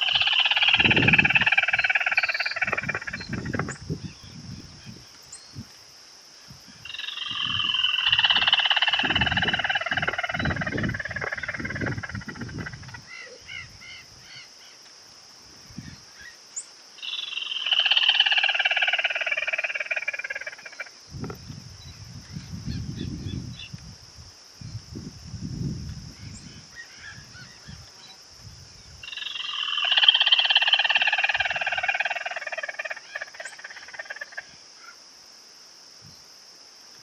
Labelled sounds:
Grey-breasted Crake (Laterallus exilis)
- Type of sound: song